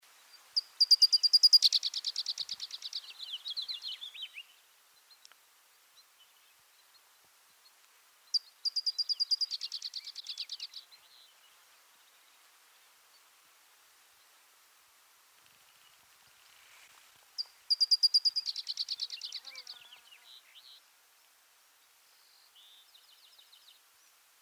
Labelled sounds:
California Towhee (Melozone crissalis)
- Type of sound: song
- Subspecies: crissalis
- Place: Butterbredt Canyon, Kern County, California, United States
- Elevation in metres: 1200
- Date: 1997-03-20 08:00